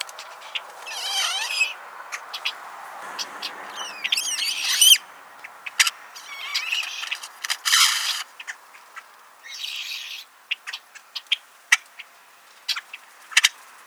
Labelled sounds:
Great-tailed Grackle (Quiscalus mexicanus)
- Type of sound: alarm call, call, song
- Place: Lamar, Prowers County, Colorado, United States
- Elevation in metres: 1100
- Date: 2018-02-10 08:23